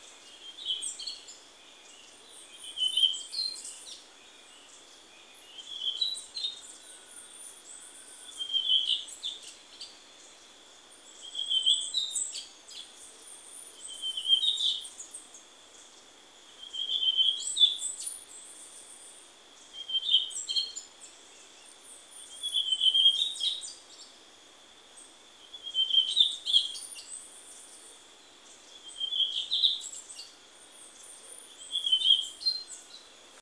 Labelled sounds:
Glossy-black Thrush (Turdus serranus)
- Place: La Cristalina (Neira, Caldas), Colombia
- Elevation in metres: 2500
- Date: 2024-02-27 06:05